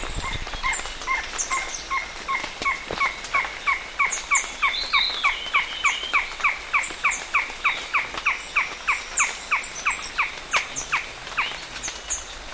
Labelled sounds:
Rufous-vented Tapaculo (Scytalopus femoralis)
- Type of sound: song
- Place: Abra Patricia, San Martin, Peru
- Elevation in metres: 1800
- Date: 2014-05-17 07:30